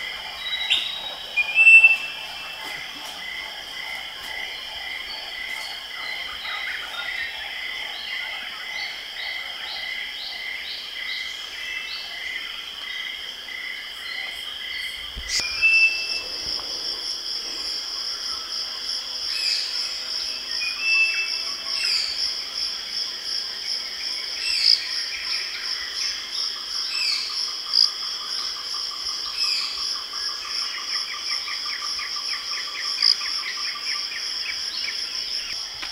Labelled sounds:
Blackcap Illadopsis (Illadopsis cleaveri)
- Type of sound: song